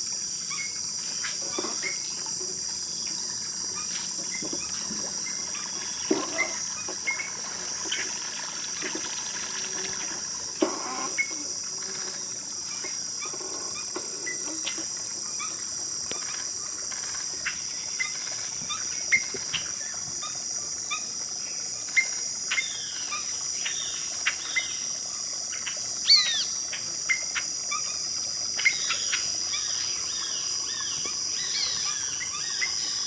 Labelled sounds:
Velvet-fronted Grackle (Lampropsar tanagrinus)